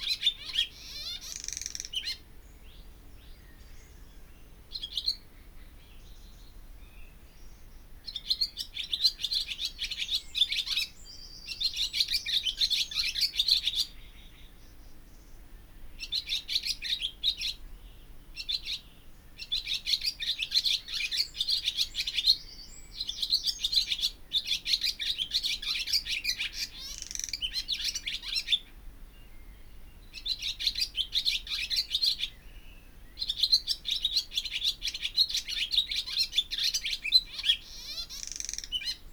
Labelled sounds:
Barn Swallow (Hirundo rustica)
- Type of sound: song